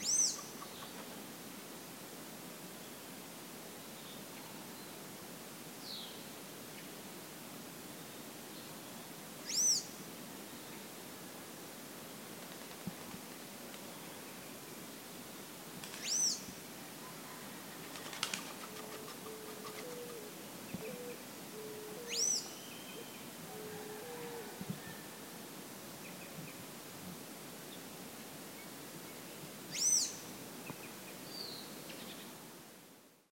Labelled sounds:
Blue-grey Tanager (Thraupis episcopus)
- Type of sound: call